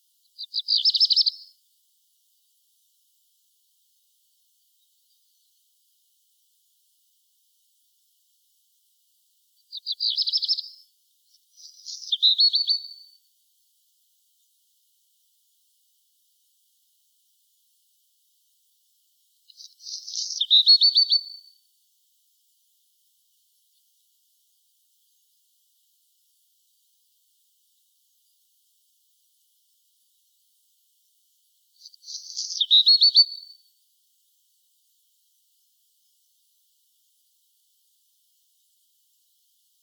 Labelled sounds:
Black Redstart (Phoenicurus ochruros)
- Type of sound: song